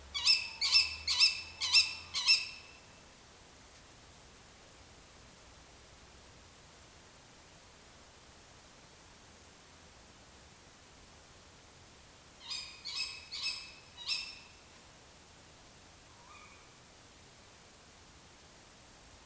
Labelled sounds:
Tawny Owl (Strix aluco)